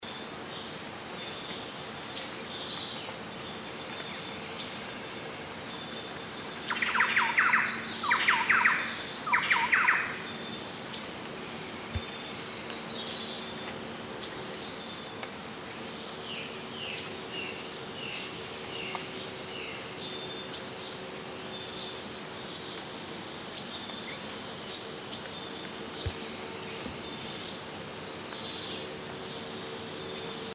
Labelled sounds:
Bananaquit (Coereba flaveola)
- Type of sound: song
- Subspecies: intermedia
- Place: Zamora-Chinchipe: 'Cabañas Yankuam' 2 km S Las Orchideas, Nangaritza Valley, Ecuador
- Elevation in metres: 890
- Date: 2007-04-11 06:35